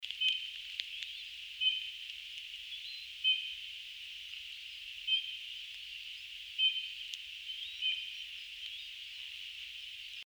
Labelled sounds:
Eurasian Bullfinch (Pyrrhula pyrrhula)
- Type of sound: call
- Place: Bozsok, Kőszegi, Vas County, Hungary
- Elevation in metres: 750
- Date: 2015-12-26 11:00